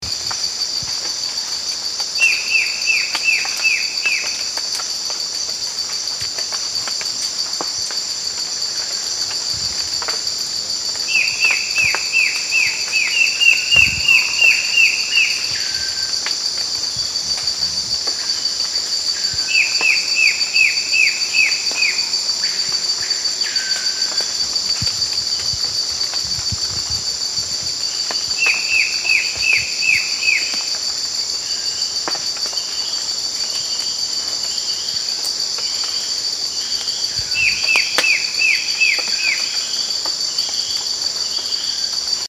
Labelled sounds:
Black-headed Antbird (Percnostola rufifrons)
- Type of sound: song
- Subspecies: rufifrons
- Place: Saül, French Guiana
- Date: 2010-01-29 9:30